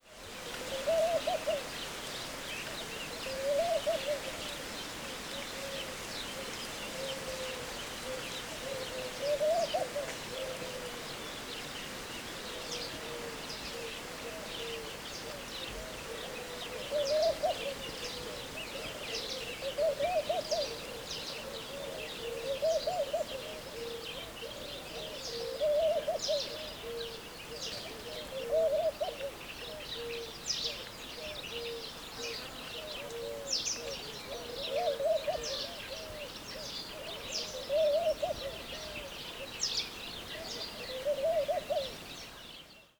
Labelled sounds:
Laughing Dove (Spilopelia senegalensis)
- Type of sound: song
- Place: Ksar Ghilane Oasis, Douz, Kébili, Tunisia
- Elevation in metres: 220
- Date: 2016-02-15 13:20